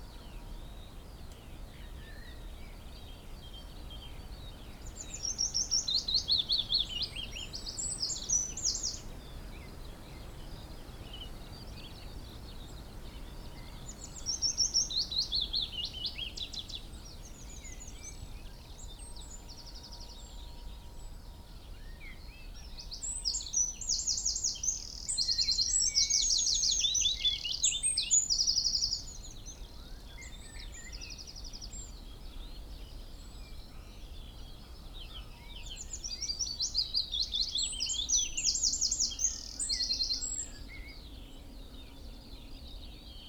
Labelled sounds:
Willow Warbler (Phylloscopus trochilus)
- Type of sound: song